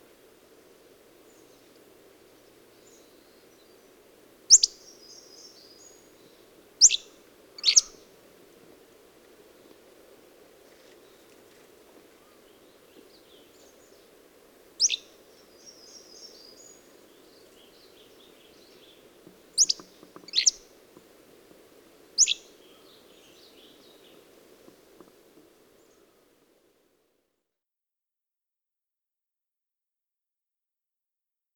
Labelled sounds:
Hammond's Flycatcher (Empidonax hammondii)
- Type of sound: song